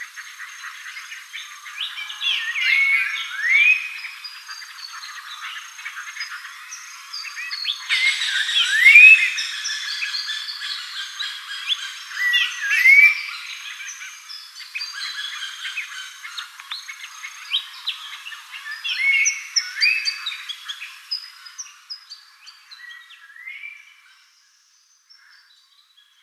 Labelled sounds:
Tanzanian Illadopsis (Illadopsis distans)
- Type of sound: song